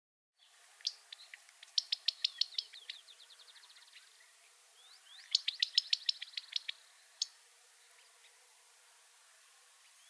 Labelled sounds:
California Quail (Callipepla californica)
- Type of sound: call, song
- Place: Sheephead Mt Rd by I-8 rest area, N of Buckman Springs Rd, Cleveland National Forest, San Diego Co, California, United States
- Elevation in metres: 1400
- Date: 2013-04-12 07:58
- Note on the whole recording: calls probably provoked by my unwelcomed presence